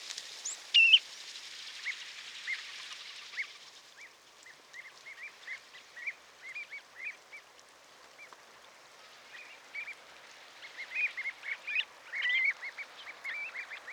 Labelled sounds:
Common Ringed Plover (Charadrius hiaticula)
- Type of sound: call, short calls, social calls
- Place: Île-de-Sein, Finistère, Bretagne, France
- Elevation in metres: 0
- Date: 2020-08-31 07:00